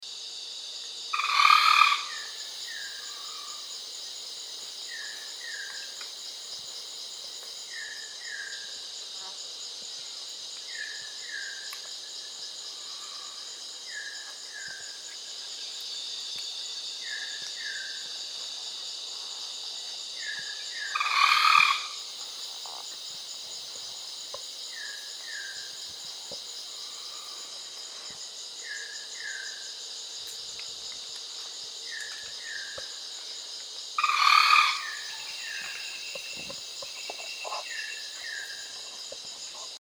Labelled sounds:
Rufous-sided Broadbill (Smithornis rufolateralis)
- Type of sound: display flight
- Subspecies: rufolateralis
- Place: Kakum NP (walkway), Ghana
- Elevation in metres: 220
- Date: 2016-04-06